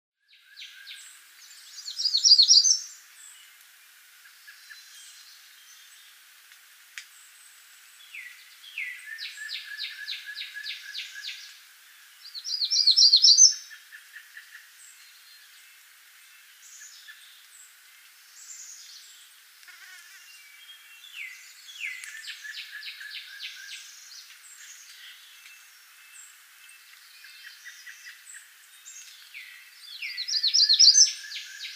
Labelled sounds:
Magnolia Warbler (Setophaga magnolia)
- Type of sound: song
- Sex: male
- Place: Seal Cove, Maine, United States
- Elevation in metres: 0
- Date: 2013-07-18 07:00